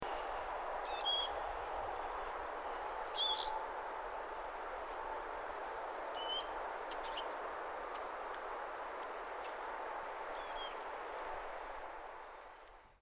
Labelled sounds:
Eurasian Siskin (Spinus spinus)
- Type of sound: call
- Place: Gmina Lipowiec Kościelny, mławski, mazowieckie, Poland
- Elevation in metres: 160
- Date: 2013-12-22 10:00